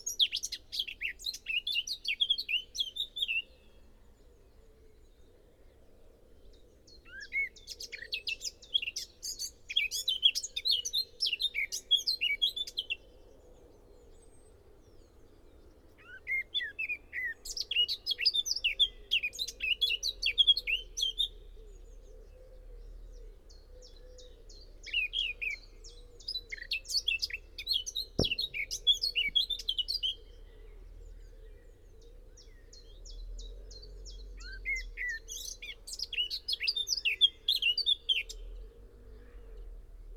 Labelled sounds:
Eurasian Blackcap (Sylvia atricapilla)
- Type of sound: song